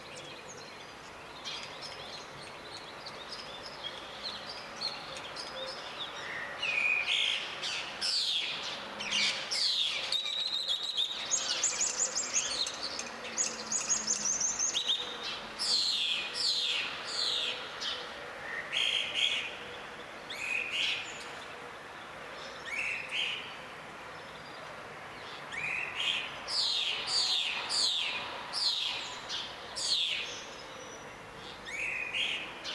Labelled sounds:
Spotless Starling (Sturnus unicolor)
- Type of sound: imitation, song, mimicry/imitation
- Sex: male
- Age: adult
- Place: Valencia city, Comunidad Valenciana, Spain
- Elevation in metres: 10
- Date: 2020-03-22 07:30
- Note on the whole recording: Recorded within the city. Sturnus unicolor imitating Turdus merula song , Passer dmesticus call and some Serinus serinus notes